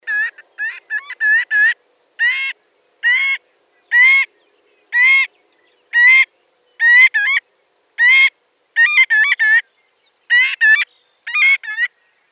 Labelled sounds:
Marbled Godwit (Limosa fedoa)
- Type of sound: call
- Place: Bowdoin National Wildlife Refuge, Phillips Co., Montana, United States
- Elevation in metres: 600
- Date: 2014-06-06 07:23
- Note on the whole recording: in long flights around prairie territory on hill short-grass prairie